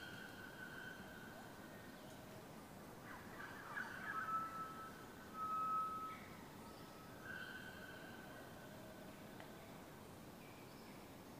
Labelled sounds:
Bare-throated Bellbird (Procnias nudicollis)
- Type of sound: song